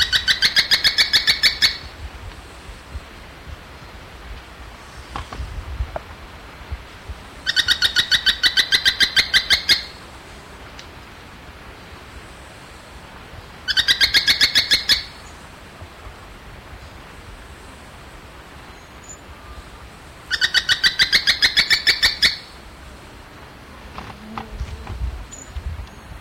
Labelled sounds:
Buff-throated Tody-Tyrant (Hemitriccus rufigularis)
- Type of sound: call